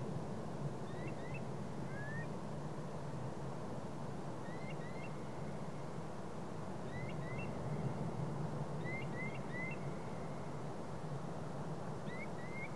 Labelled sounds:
Eurasian Curlew (Numenius arquata)
- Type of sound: nocturnal flight call